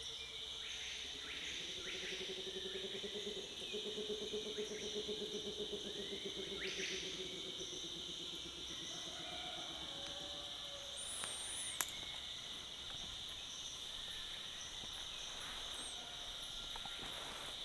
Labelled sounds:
Usambara Eagle-Owl (Bubo vosseleri)
- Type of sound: call